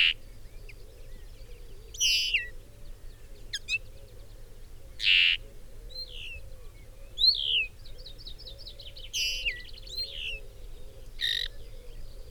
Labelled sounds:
Common Linnet (Linaria cannabina)
- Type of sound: song